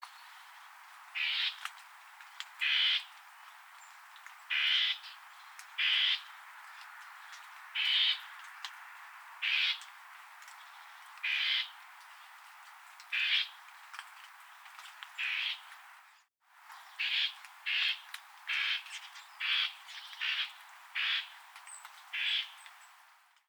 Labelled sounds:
Common Whitethroat (Curruca communis)
- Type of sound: alarm call
- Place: Mława (near Mlawa), Mława County, Masovian Voivodeship, Poland
- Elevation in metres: 140
- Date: 2013-08-09 07:30